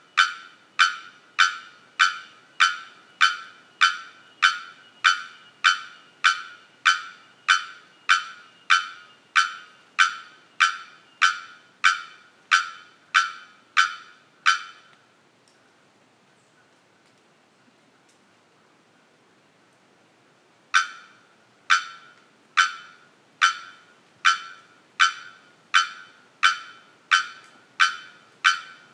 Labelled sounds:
Bearded Bellbird (Procnias averano)
- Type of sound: song